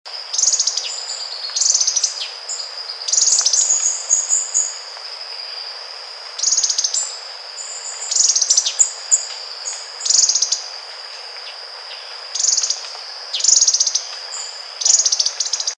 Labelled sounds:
Chapin's Flycatcher (Muscicapa lendu)
- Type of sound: call
- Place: Buhoma2, Bwindi Impenetrable Forest, Uganda
- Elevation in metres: 1500
- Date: 2012-09-05 12:00